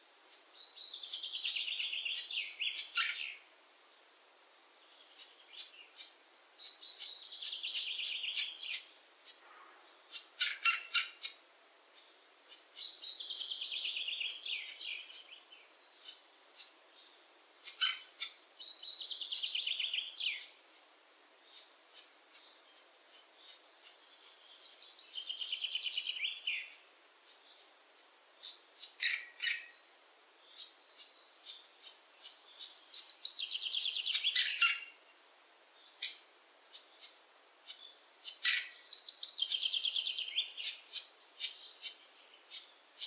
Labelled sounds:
Black Woodpecker (Dryocopus martius)
- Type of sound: begging call